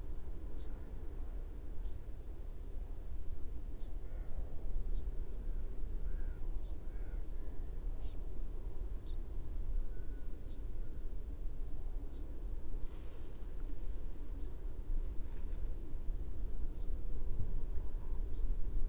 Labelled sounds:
Dunnock (Prunella modularis)
- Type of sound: call